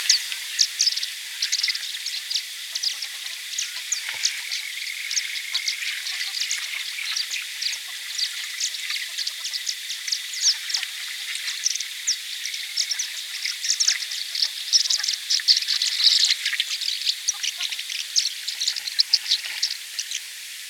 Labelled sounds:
Grey-throated Martin (Riparia chinensis)
- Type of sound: call, flight call, song
- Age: adult
- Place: Tinsukia (near Erasuti N.C.), Upper Assam Division, Assam, India
- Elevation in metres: 140
- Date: 2024-02-10 17:00
- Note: calls and song of adults flying over water near the breeding burrows in the riverside cliff - other than XC882249 recording made from a boat and therefore no chirping insects on the recording